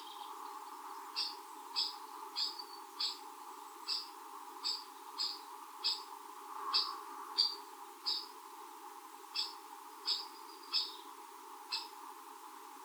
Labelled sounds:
Great Spotted Woodpecker (Dendrocopos major)
- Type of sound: alarm call